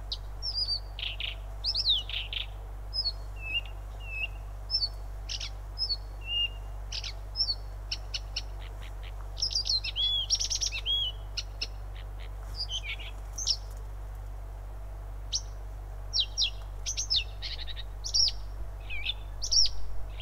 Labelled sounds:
Blyth's Reed Warbler (Acrocephalus dumetorum)